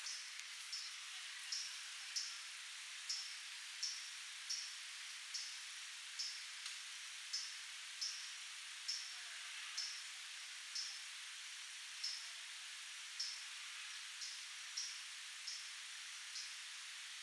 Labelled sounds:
Louisiana Waterthrush (Parkesia motacilla)
- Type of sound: call
- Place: ZooMAT, Tuxtla Gutiérrez, Chiapas, Mexico
- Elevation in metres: 700
- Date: 2017-10-25 18:15